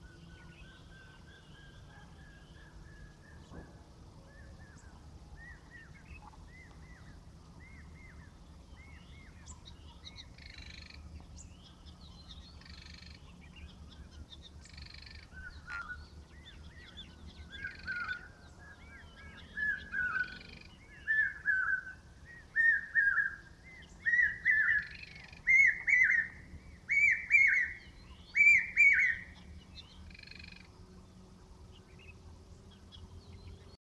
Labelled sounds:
Large Hawk-Cuckoo (Hierococcyx sparverioides)